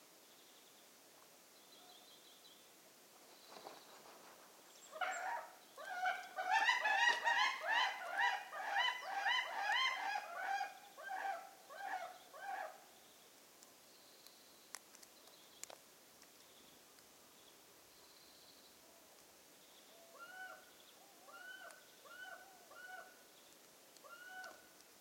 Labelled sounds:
Northern Goshawk (Accipiter gentilis)
- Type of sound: call